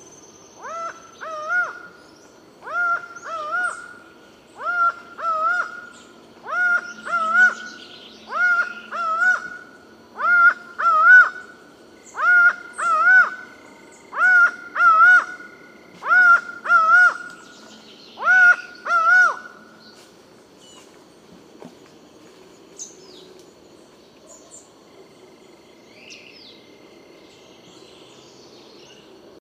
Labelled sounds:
Laughing Falcon (Herpetotheres cachinnans)
- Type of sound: song